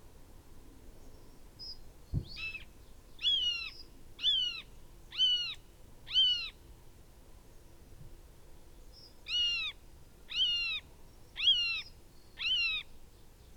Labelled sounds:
Common Buzzard (Buteo buteo)
- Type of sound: call